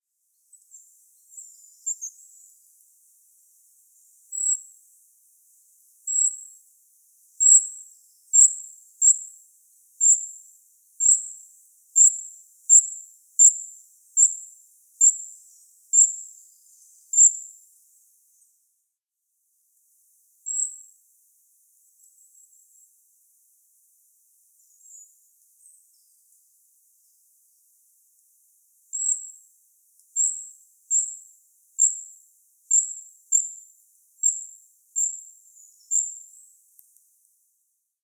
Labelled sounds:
Eurasian Treecreeper (Certhia familiaris)
- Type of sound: call
- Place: Riesewohld, Dithmarschen, Schleswig-Holstein, Germany
- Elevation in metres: 50
- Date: 2012-06-28
- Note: in dedicuous forest with old beeches